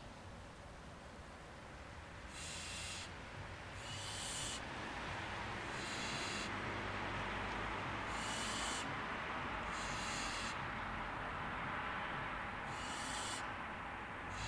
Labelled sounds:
Western Barn Owl (Tyto alba)